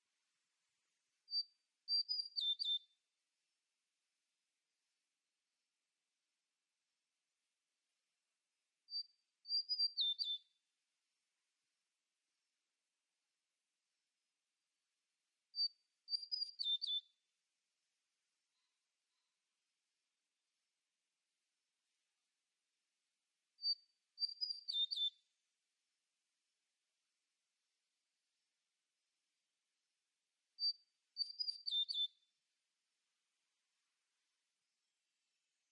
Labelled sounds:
Large-billed Leaf Warbler (Phylloscopus magnirostris)
- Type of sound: song